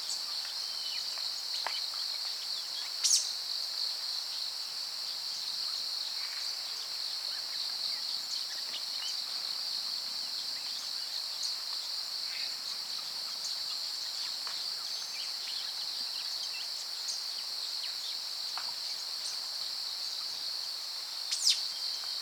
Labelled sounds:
McGregor's Cuckooshrike (Malindangia mcgregori)
- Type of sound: call